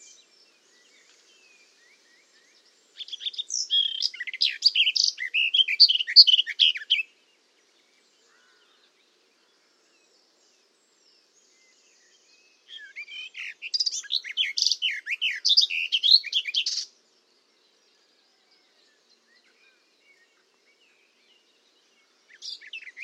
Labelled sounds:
Garden Warbler (Sylvia borin)
- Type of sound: song